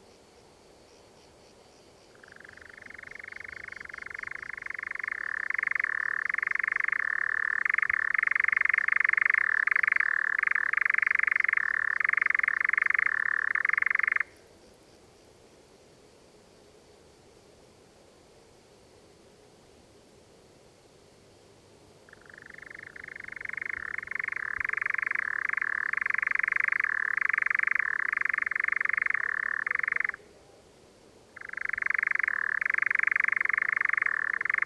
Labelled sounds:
European Nightjar (Caprimulgus europaeus)